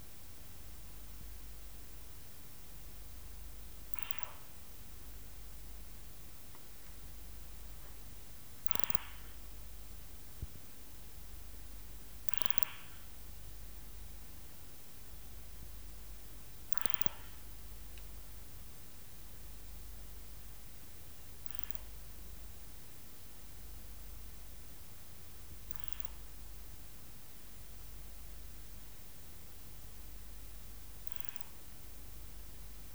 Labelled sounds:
Arnobia ocellata
- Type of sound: calling song
- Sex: male
- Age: adult
- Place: Prachuap Khiri Khan, 45 km W. Hua Hin, Thailand
- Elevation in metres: 350
- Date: 1994-11-30
- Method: studio recording
- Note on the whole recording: Filename: stoc9419_125.wav; tape no.: KG2/1994; oder anderes Tier; kopiert von anderem Band